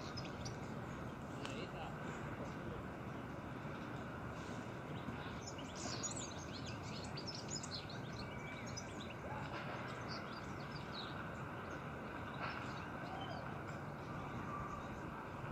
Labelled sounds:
European Goldfinch (Carduelis carduelis)
- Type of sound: song